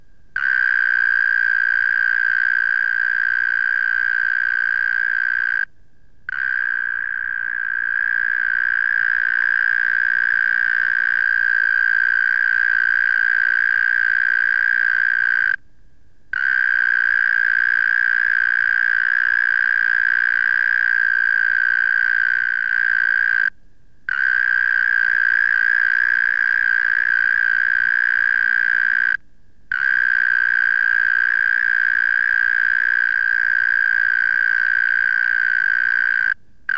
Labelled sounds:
European mole cricket (Gryllotalpa gryllotalpa)
- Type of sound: calling song
- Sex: male
- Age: adult
- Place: Burgenland, Illmitz am Neusiedler See, Austria
- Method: studio recording
- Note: Filename: 1666_2gr.wav; tape no.: KW90; filter: not filtered; original on UHER 1 Spur 1: 075-